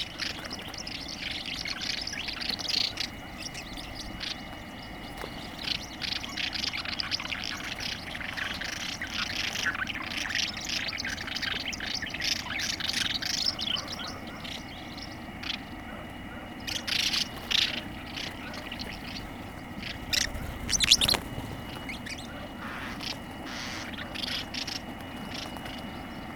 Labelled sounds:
Siberian House Martin (Delichon lagopodum)